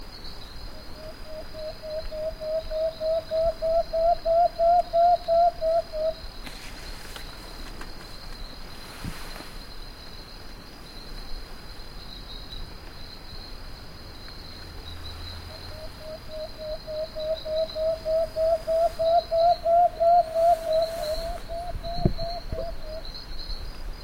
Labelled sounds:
Plain-backed Antpitta (Grallaria haplonota)
- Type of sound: song
- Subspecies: chaplinae
- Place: Puerto Minero, Cordillera del Cóndor (Zamora Chinchipe), Ecuador
- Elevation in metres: 1400
- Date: 2020-01-30 07:11